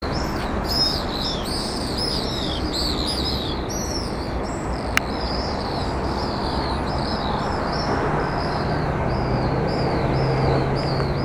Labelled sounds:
Pacific Swift (Apus pacificus)
- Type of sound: flight call
- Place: Yakutsk, Gorod Yakutsk, Respublika Sakha (Yakutiya), Russian Federation
- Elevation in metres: 100
- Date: 2021-06-02 08:00